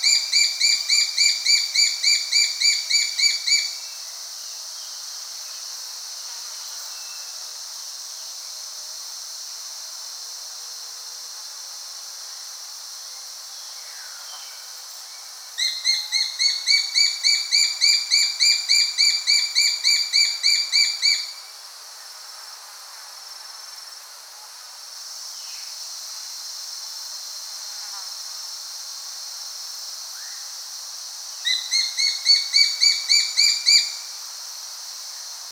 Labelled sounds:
Variable Goshawk (Accipiter hiogaster)
- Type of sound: call